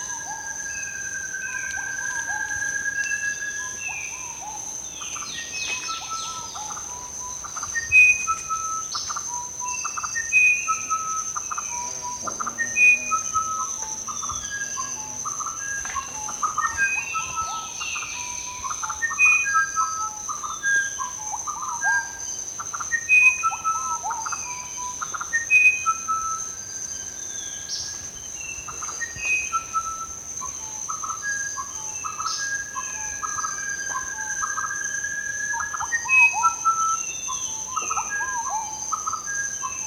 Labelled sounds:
Song Wren (Cyphorhinus phaeocephalus)
- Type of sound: song